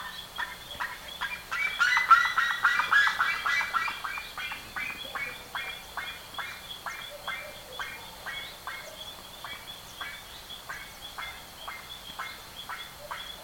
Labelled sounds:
Cauca Guan (Penelope perspicax)
- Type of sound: song